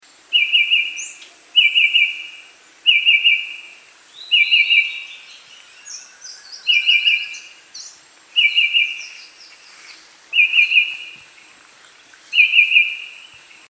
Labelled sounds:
Green Shrike-Vireo (Vireolanius pulchellus)
- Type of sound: song
- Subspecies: viridiceps
- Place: Pipeline Road, Soberania NP, Panama
- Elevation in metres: 50
- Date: 2016-12-22